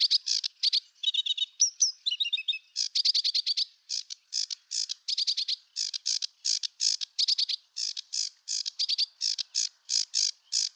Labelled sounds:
Sedge Warbler (Acrocephalus schoenobaenus)
- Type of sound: song